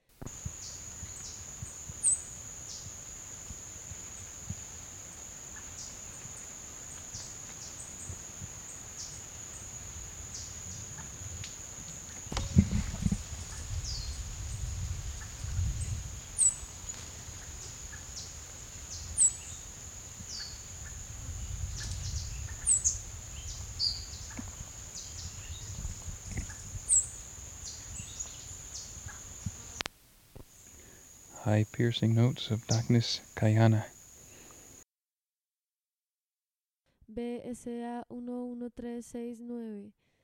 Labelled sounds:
Blue Dacnis (Dacnis cayana)
- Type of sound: call
- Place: Huila, San Agustin, Colombia
- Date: 1990-12-17